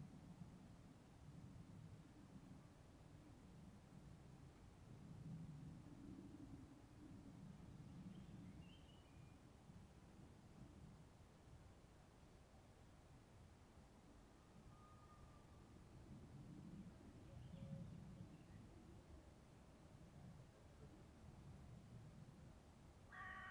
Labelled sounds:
Carrion Crow (Corvus corone)
- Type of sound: call